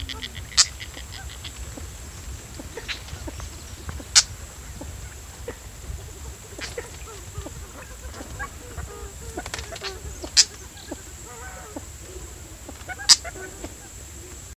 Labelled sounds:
Wren-like Rushbird (Phleocryptes melanops)
- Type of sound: call